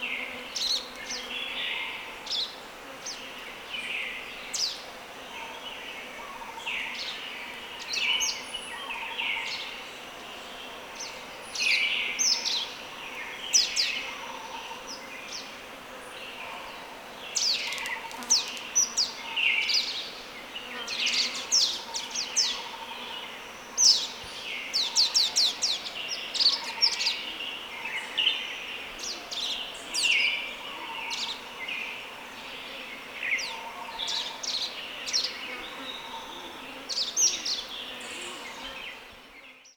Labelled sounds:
Mauritius Grey White-eye (Zosterops mauritianus)
- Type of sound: call